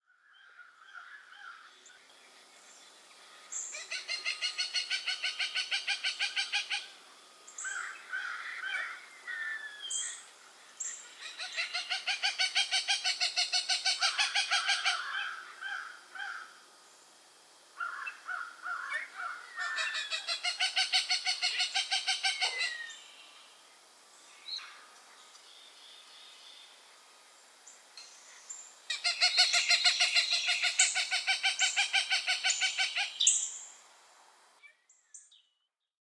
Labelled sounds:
Cooper's Hawk (Accipiter cooperii)
- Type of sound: call
- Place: Skidaway Island, Chatham County, GA USA, United States
- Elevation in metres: 0
- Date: 2021-09-26 07:30
- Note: Hidden from view in a neighbor's trees. Sequence lasted over two minutes. Crows in the area did not sound like they were yet mobbing